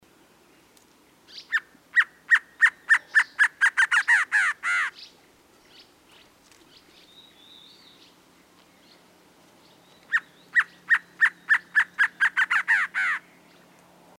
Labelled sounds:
Silvery-cheeked Antshrike (Sakesphorus cristatus)
- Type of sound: song
- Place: Chapada do Araripe. National Forest above Barbalha, Brazil
- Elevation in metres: 440
- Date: 2001-11-15 05:47